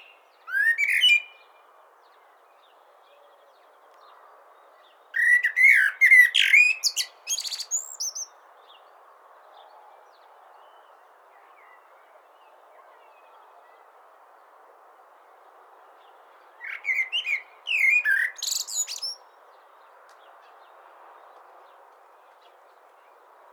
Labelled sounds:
Common Blackbird (Turdus merula)
- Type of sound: song